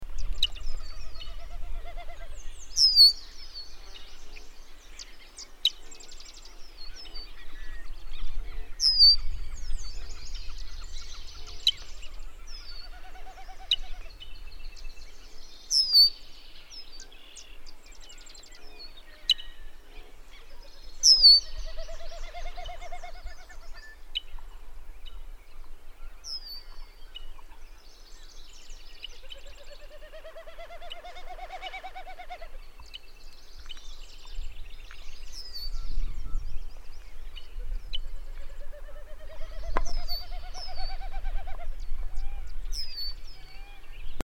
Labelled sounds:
Wilson's Snipe (Gallinago delicata)
- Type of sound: winnowing
- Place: 3 km south of Fishing Lake, SK, Canada
- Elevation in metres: 550
- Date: 2013-06-07 10:16